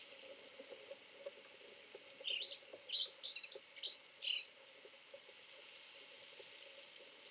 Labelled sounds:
Dunnock (Prunella modularis)
- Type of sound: song
- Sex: male
- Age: adult
- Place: Tacumshin Lake (East End), County Wexford, Ireland
- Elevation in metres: 0
- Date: 2024-02-04 07:30